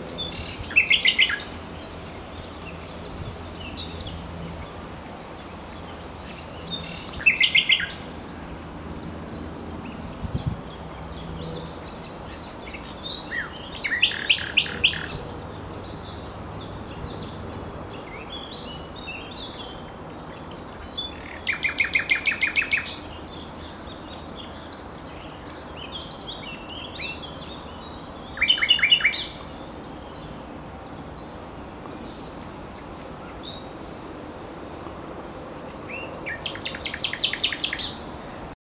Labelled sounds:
Common Nightingale (Luscinia megarhynchos)
- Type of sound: song